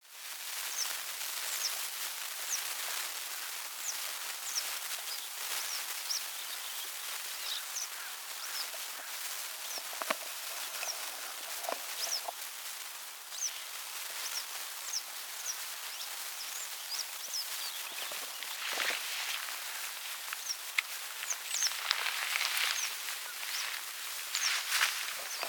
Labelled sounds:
Western Yellow Wagtail (Motacilla flava)
- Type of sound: call, song
- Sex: male
- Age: adult
- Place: Salekhard, Priuralsky District, Yamalo-Nenetskiy, Russian Federation
- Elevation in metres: 10
- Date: 2018-06-07 09:00